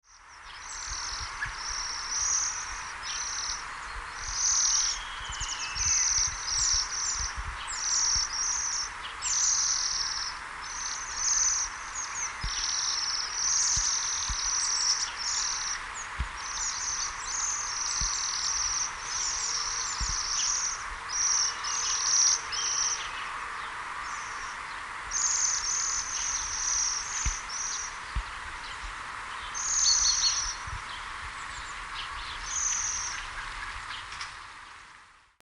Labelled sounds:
Bohemian Waxwing (Bombycilla garrulus)
- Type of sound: call, song
- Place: Laajakallio, Kirkkonummi, Uusimaa, Finland
- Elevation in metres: 30
- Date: 2015-10-16 12:30